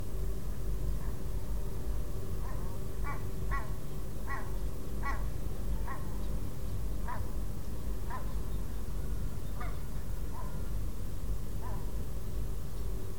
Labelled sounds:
Barnacle Goose (Branta leucopsis)
- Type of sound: flight call, nocturnal flight call
- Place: Great Britain (near Hunmanby), North Yorkshire, England, United Kingdom
- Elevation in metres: 60
- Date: 2020-12-16 00:00